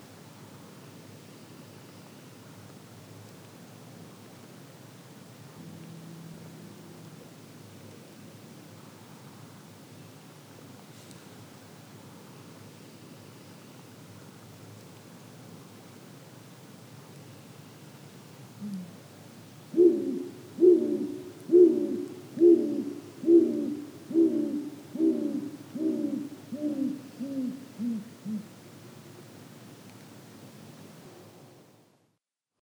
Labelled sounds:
Great Grey Owl (Strix nebulosa)
- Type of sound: song